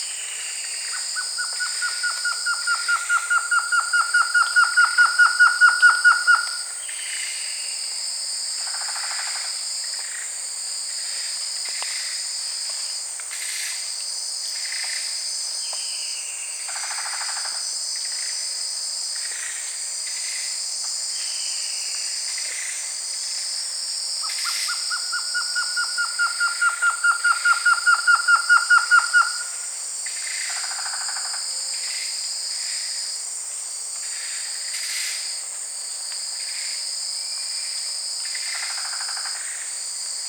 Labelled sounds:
Blue-crowned Trogon (Trogon curucui)
- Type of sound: call, song
- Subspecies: peruvianus
- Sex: female, male
- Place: Sani Lodge, Sucumbíos, Ecuador
- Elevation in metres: 240
- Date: 2019-05-17 11:00